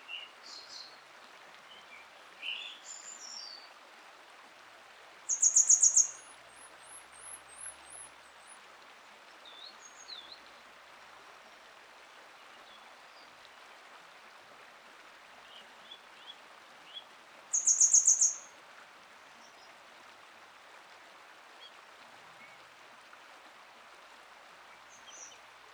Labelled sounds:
Grey Wagtail (Motacilla cinerea)
- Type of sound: song